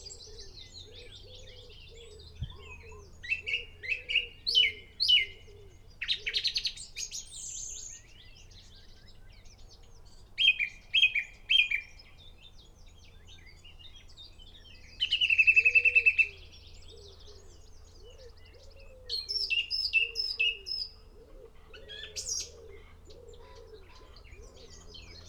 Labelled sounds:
Song Thrush (Turdus philomelos)
- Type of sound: song